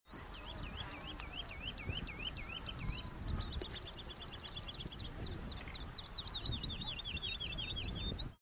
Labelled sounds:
Woodlark (Lullula arborea)
- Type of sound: song
- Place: Contim, Montalegre, Vila Real, Portugal
- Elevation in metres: 1100
- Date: 2019-06-01 10:53